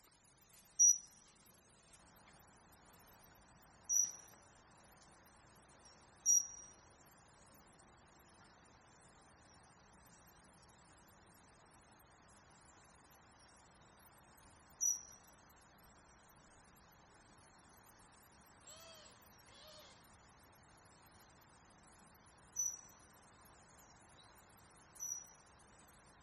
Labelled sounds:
Dunnock (Prunella modularis)
- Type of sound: call
- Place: Brederolaan, Eindhoven, Noord-Brabant, Netherlands
- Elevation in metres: 20
- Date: 2017-11-06 09:40